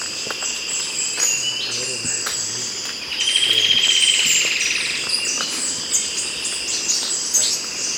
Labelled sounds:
Yellow-breasted Antwren (Herpsilochmus axillaris)
- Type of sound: song
- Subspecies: puncticeps
- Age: adult
- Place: Plataforma, San Martin, Peru
- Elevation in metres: 1600
- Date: 2022-11-10 10:00